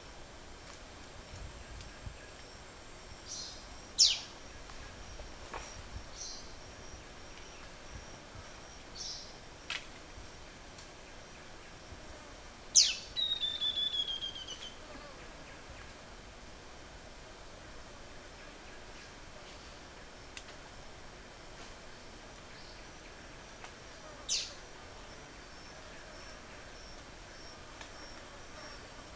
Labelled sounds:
Scaly-crowned Babbler (Malacopteron cinereum)
- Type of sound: call